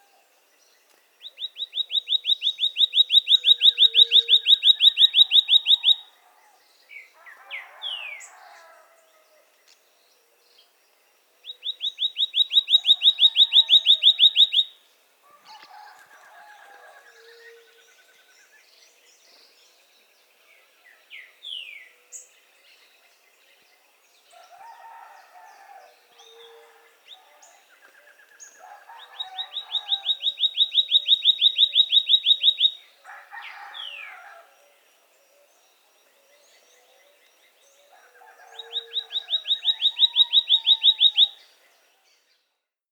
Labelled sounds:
Scrub Greenlet (Hylophilus flavipes)
- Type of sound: song
- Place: Mana Dulce, Cundinamarca, Colombia
- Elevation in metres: 380
- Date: 2020-04-19 11:00